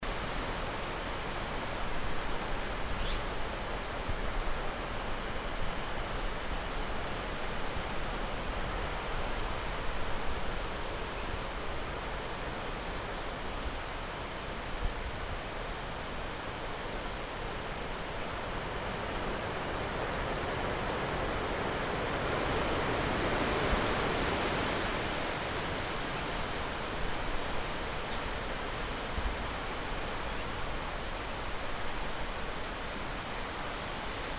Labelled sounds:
American Redstart (Setophaga ruticilla)
- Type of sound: song
- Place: Mesa Trailhead, Boulder County, Colorado, United States
- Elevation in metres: 1700
- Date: 2015-06-09 05:56
- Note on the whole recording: Extended cut of bird singing in thick shrubs next to parking area, on breezy morning